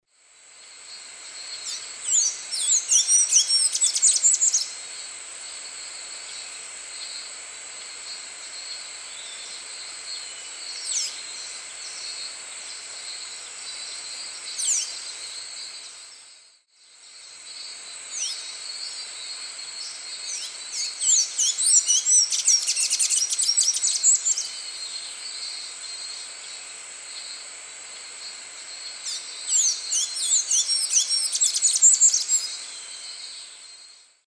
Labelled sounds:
Blue-grey Tanager (Thraupis episcopus)
- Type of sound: call, song
- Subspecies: quaesita
- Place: Esmeraldas: Playa de Oro, village and vicinity, Río Santiago, Ecuador
- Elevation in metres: 60